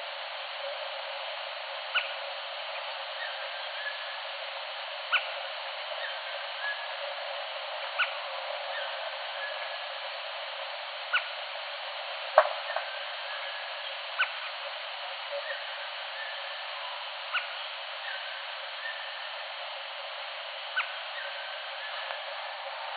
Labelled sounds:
Pompadour Cotinga (Xipholena punicea)
- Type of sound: call